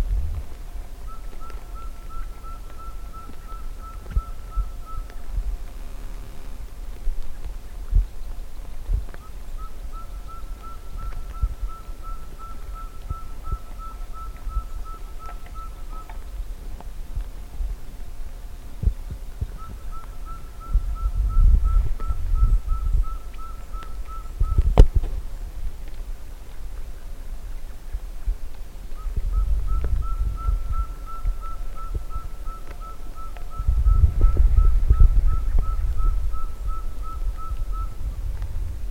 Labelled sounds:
Andean Pygmy Owl (Glaucidium jardinii)
- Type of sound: song